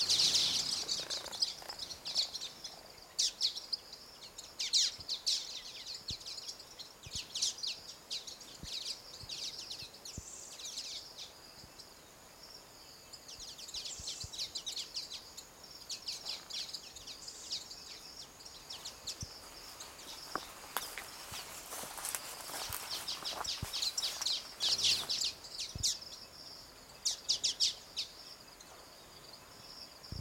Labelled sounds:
Common Waxbill (Estrilda astrild)
- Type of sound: flight call
- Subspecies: jagoensis
- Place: Bom Successo, Sao Tome
- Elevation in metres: 1200
- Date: 2016-07-30 17:18